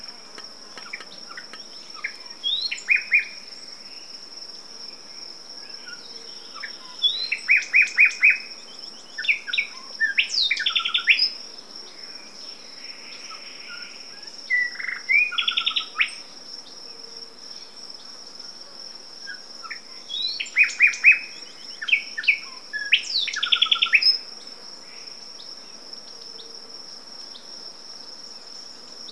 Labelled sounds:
Sinaloa Wren (Thryophilus sinaloa)
- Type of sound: song
- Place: Carretera 16--Km 196, Onavas, Sonora, Mexico
- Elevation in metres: 900
- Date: 2015-08-13 18:00
- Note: Recording amplified. Same individual as XC278887 but I am turned the gain down for this one